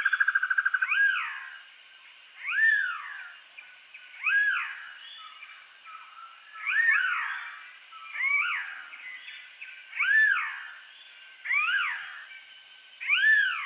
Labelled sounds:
Banded Broadbill (Eurylaimus javanicus)